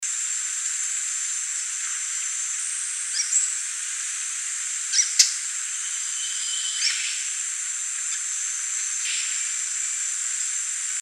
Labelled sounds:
Yellow-eared Spiderhunter (Arachnothera chrysogenys)
- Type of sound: flight call
- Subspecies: chrysogenys
- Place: North Siberut, Kepulauan Mentawai, West Sumatra, Indonesia
- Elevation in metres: 50
- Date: 2019-08-26 10:02
- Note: Seems like an unusual flight call for this species. In hill forest